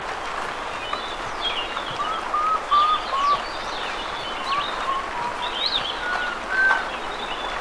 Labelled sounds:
Rufous-bellied Nighthawk (Lurocalis rufiventris)
- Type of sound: song
- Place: San Isidro lodge, Napo, Ecuador
- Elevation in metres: 1800
- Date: 2006-02-14 06:00
- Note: ID certainty 100%. (Archiv. tape 191 side B track 27 seq. A)